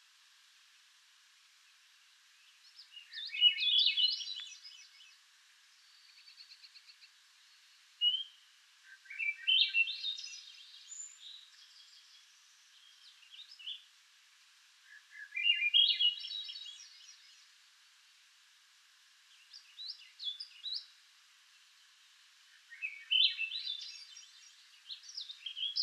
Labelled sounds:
Swainson's Thrush (Catharus ustulatus)